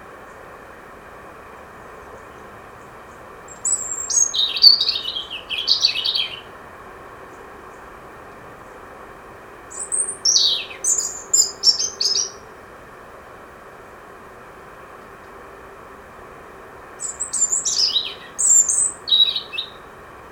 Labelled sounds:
European Robin (Erithacus rubecula)